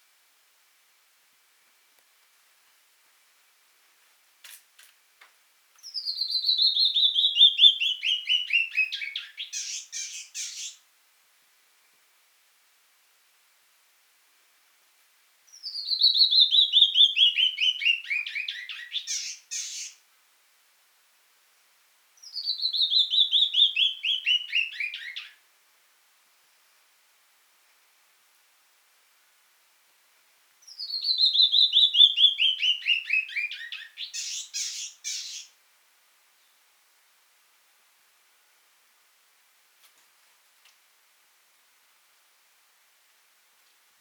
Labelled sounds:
Canyon Wren (Catherpes mexicanus)
- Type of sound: song